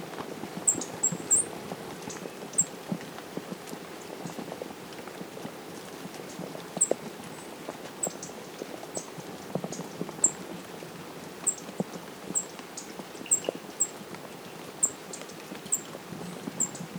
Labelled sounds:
Slate-throated Whitestart (Myioborus miniatus)
- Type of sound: call
- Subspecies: verticalis
- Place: Reserva Tapichalaca, Zamora Chinchipe, Ecuador
- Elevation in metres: 2500
- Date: 2016-08-17 09:00